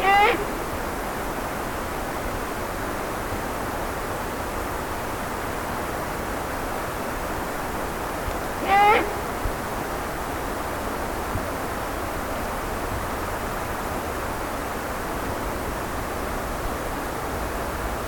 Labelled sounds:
Great Horned Owl (Bubo virginianus)
- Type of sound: call